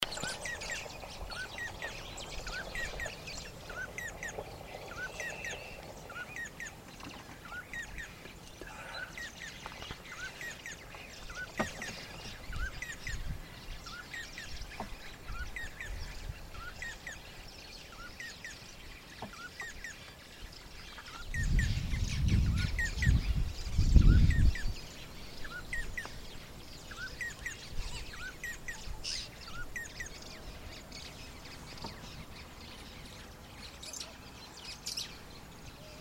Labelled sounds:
D'Arnaud's Barbet (Trachyphonus darnaudii)
- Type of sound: song
- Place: Buffalo Springs and Samburu Reserves, Isiolo, Kenya
- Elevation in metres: 850
- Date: 2015-04-04 11:30